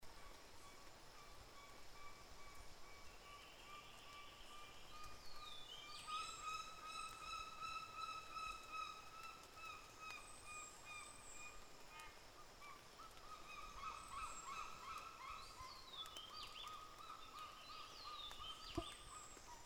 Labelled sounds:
Crested Guan (Penelope purpurascens)
- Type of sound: call
- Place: Reserva de la Biosfera Río Plátano - Casa de Tabla, Colon, Honduras
- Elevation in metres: 380
- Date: 2015-07-05 07:00